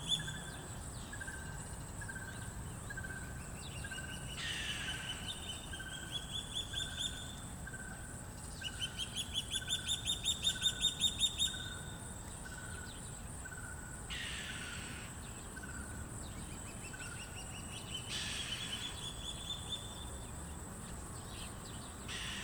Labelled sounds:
Gabar Goshawk (Micronisus gabar)
- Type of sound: call